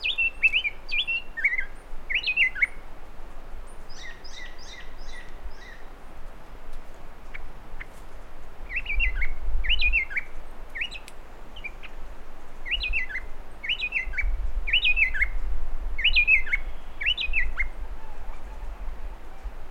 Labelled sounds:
Grey-breasted Wood Wren (Henicorhina leucophrys)